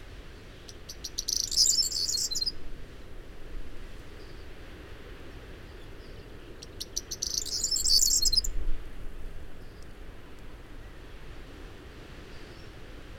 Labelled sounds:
Corn Bunting (Emberiza calandra)
- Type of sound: song